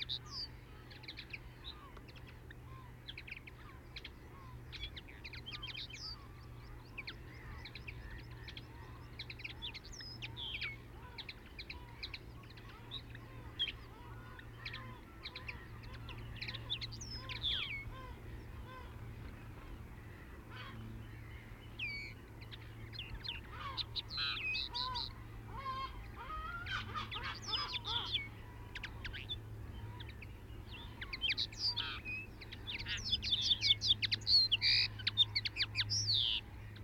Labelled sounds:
Common Linnet (Linaria cannabina)